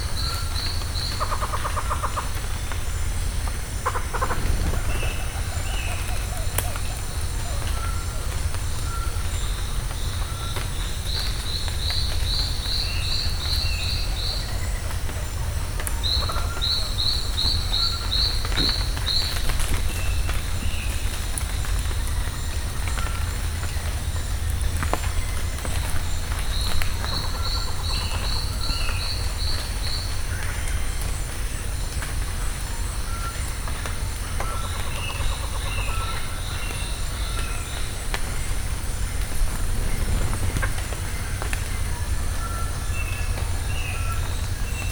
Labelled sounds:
Slaty-tailed Trogon (Trogon massena)